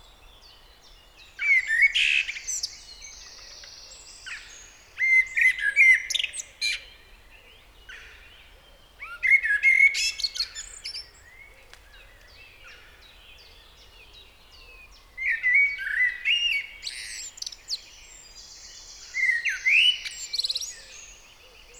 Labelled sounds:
Common Blackbird (Turdus merula)
- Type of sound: song